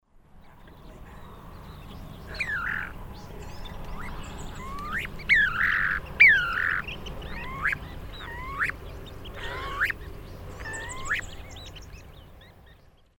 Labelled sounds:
Snowy Plover (Charadrius nivosus)
- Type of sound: call, song, calls
- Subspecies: occidentalis
- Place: Guayas: Pacoa Beach, Ecuador
- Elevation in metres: 5